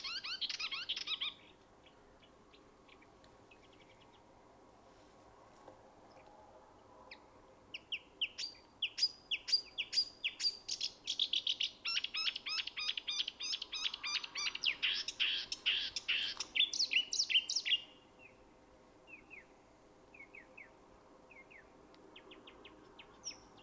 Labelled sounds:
Marsh Warbler (Acrocephalus palustris)
- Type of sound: song